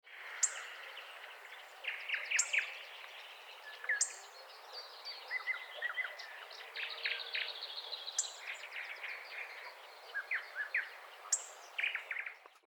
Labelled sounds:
Hawfinch (Coccothraustes coccothraustes)
- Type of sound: call
- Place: Gmina Jednorożec (near Nakieł), przasnyski, mazowieckie, Poland
- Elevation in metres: 110
- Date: 2015-05-07 08:00